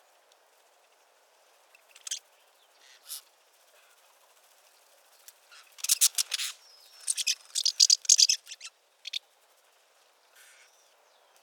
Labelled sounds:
Common House Martin (Delichon urbicum)
- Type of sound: call
- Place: Makana Local Municipality (near Makhanda), Sarah Baartman District Municipality, Eastern Cape, South Africa
- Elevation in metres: 600
- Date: 2023-01-22 08:00